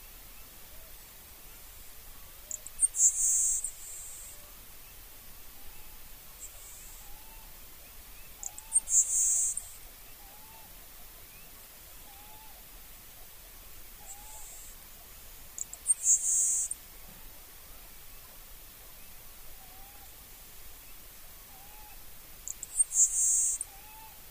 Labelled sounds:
LeConte's Sparrow (Ammospiza leconteii)
- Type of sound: song